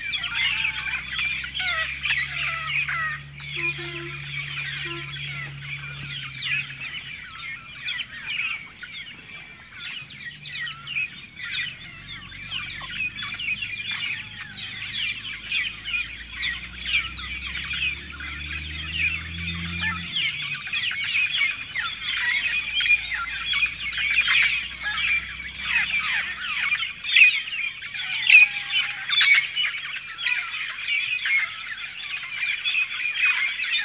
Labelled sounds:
Red-lored Amazon (Amazona autumnalis)
- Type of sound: call